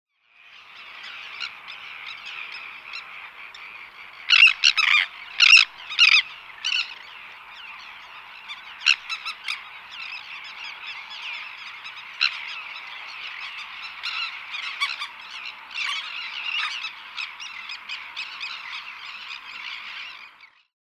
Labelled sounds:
Elegant Tern (Thalasseus elegans)
- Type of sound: flight call
- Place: Bolsa Chica Ecological Preserve, Huntington Beach, Orange County, California, United States
- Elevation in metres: 0
- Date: 2015-04-07 08:12
- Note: a number in flight with some Forster's Terns I think Forster's Tern is heard faintly in the background starting at 0:7.5 for about five seconds